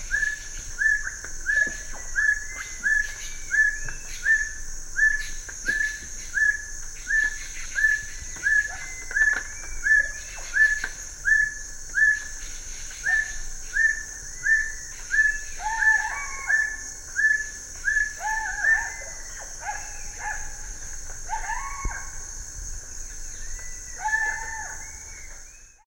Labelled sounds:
Black Bushbird (Neoctantes niger)
- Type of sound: song